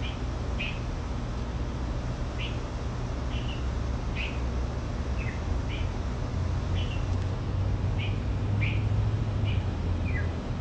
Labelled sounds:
Red-vented Bulbul (Pycnonotus cafer)
- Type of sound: song